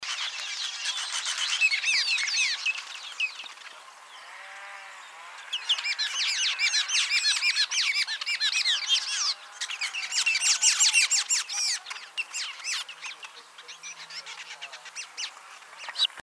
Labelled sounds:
Speke's Weaver (Ploceus spekei)
- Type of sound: song
- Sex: male
- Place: Kinangop Plateau, Nyandarua County (not exact location), Kenya
- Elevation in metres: 2500
- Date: 2018-11-28 16:18